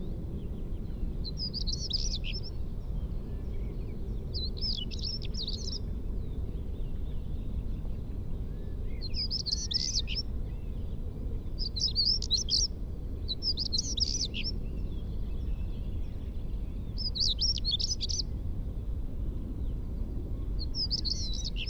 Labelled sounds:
African Stonechat (Saxicola torquatus)
- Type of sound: song